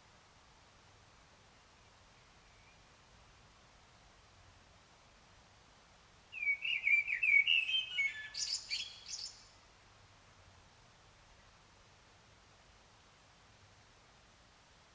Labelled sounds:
Common Blackbird (Turdus merula)
- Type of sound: song